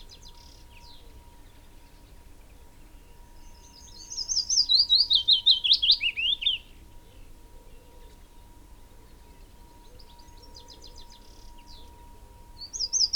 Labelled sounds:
Willow Warbler (Phylloscopus trochilus)
- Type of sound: song